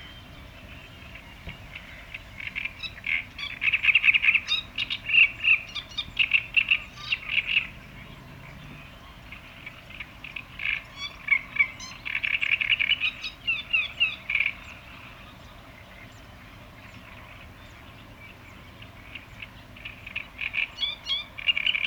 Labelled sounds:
Great Reed Warbler (Acrocephalus arundinaceus)
- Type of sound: song